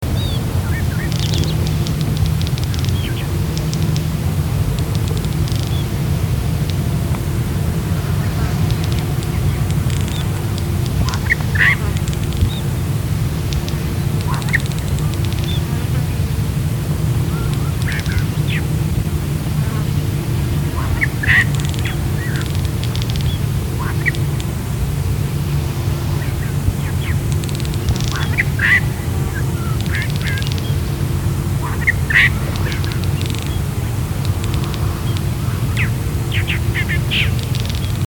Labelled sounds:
Vermilion Flycatcher (Pyrocephalus obscurus)
- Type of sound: bill snapping
- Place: 2km N Punta Carnero, 10km SW Salinas, Guayas, Ecuador
- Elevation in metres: 10
- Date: 2007-04-28 15:00
- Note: Female bill snapping while doing wing flash display